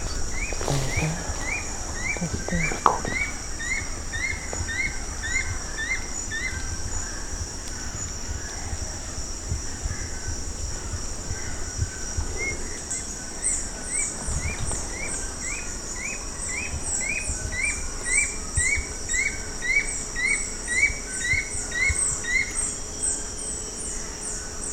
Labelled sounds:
Rufous-capped Nunlet (Nonnula ruficapilla)
- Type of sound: song
- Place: Parque Nacional da Amazônia, Brazil
- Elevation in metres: 90
- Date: 2016-11-20 06:30